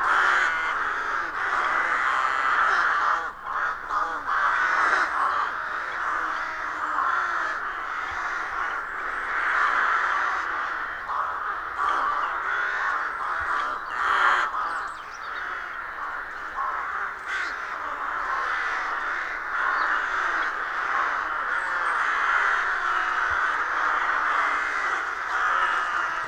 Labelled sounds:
Rook (Corvus frugilegus)
- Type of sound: call